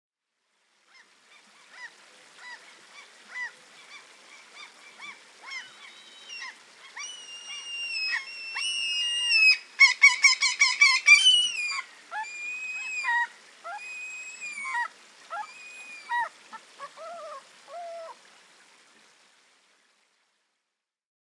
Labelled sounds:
Common Gull (Larus canus)
- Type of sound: call
- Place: Ludvika Municipality, Dalarna County, Sweden
- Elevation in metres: 320
- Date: 2022-05-26 05:00